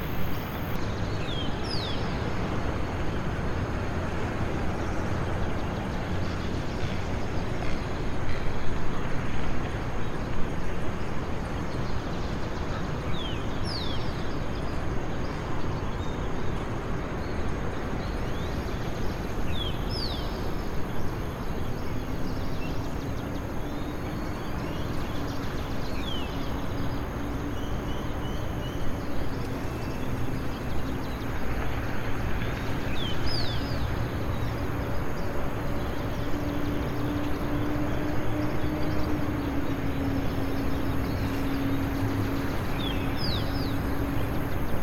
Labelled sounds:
Rufous-collared Sparrow (Zonotrichia capensis)
- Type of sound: song